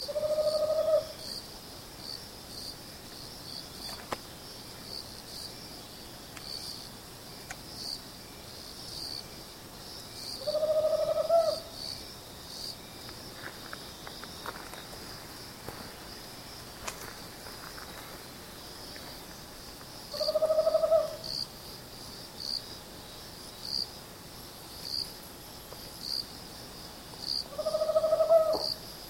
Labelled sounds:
Tropical Screech Owl (Megascops choliba)
- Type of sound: song
- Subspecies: cruciger
- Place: Wildsumaco Wildlife Sanctuary, Napo, Ecuador
- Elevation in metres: 1500
- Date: 2011-07-16